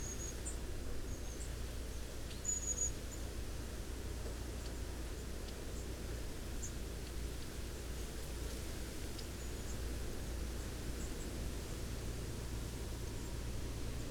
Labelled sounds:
Long-tailed Tit (Aegithalos caudatus)
- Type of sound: call
- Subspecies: rosaceus
- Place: Ryedale District, (near Helperthorpe), North Yorkshire, England, United Kingdom
- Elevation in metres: 80
- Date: 2019-08-30 07:45
- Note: Long-tailed tit call ... not filtered ... parabolic ... background noise